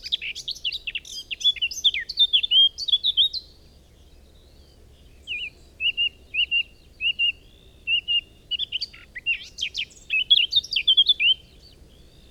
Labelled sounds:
Eurasian Blackcap (Sylvia atricapilla)
- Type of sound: song